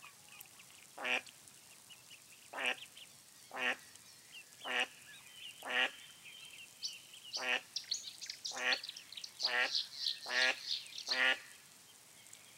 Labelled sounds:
Mallard (Anas platyrhynchos)
- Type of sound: call